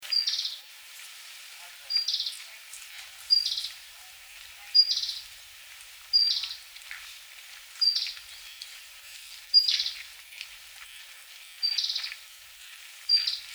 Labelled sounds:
Ultramarine Flycatcher (Ficedula superciliaris)
- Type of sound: song
- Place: pangot uttarakhand, India
- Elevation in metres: 2200
- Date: 2016-04-05 14:30